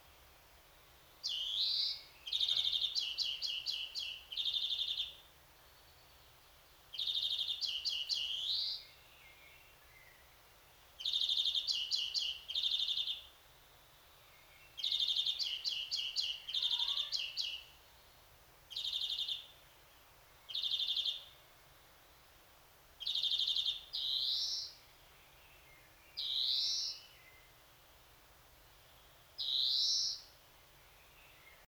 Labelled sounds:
European Greenfinch (Chloris chloris)
- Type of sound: song